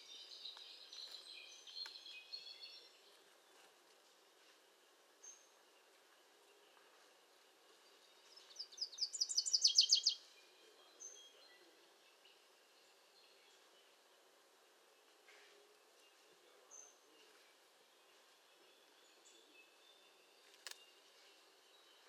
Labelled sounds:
Slate-throated Whitestart (Myioborus miniatus)
- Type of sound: song